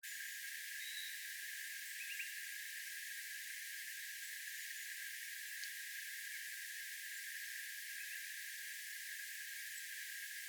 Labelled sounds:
Pine Grosbeak (Pinicola enucleator)
- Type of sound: call, flight call
- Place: Cheboksary, gorod Cheboksary, Республика Чувашская - Чувашия, Russian Federation
- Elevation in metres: 190
- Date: 2014-11-19 13:00